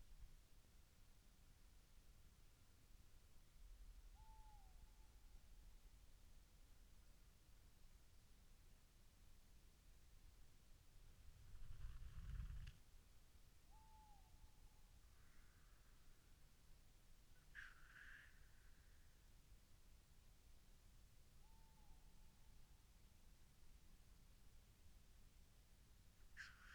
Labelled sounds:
Black Grouse (Lyrurus tetrix)
- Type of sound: call, song
- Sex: female, male
- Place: Tivedens National Park, Västergötland, Sweden
- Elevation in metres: 170
- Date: 2015-04-26 00:00
- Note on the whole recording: Black grouse morning lek compressed to a half hour